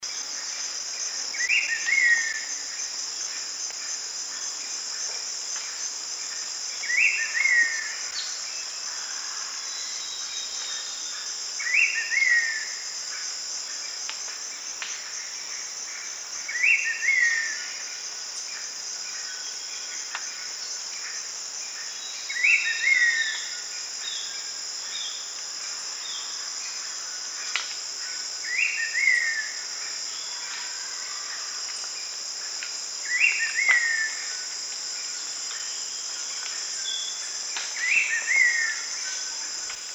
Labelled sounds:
Slate-colored Grosbeak (Saltator grossus)
- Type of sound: song
- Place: Manaus. Road off BR174 at km 41, Brazil
- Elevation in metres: 100
- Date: 1998-12-15 07:09
- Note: trail off road into terra firme forest - in mid-storey about 15m up